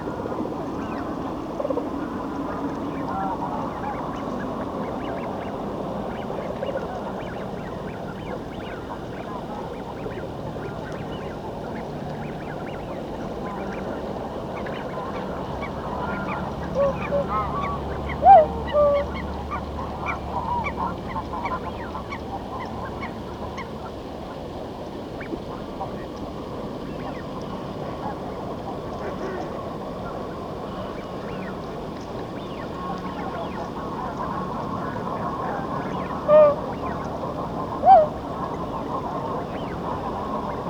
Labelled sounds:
Tundra Swan (Cygnus columbianus)